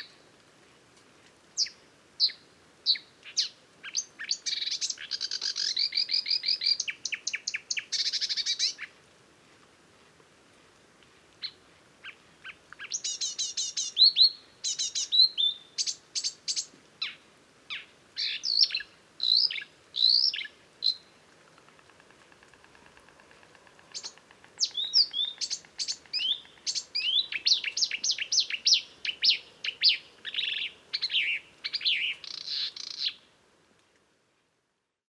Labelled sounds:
Marsh Warbler (Acrocephalus palustris)
- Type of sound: song